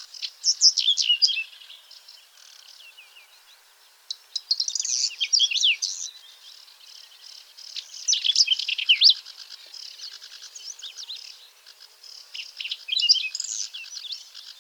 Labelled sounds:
Whinchat (Saxicola rubetra)
- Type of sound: song